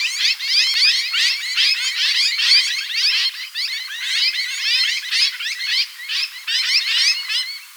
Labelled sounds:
Brown Parrotbill (Cholornis unicolor)
- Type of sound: alarm call, call
- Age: adult
- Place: Dirang, India
- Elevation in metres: 3000
- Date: 2024-02-18 09:30
- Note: calls of about 10 birds after playback of Collared Owlet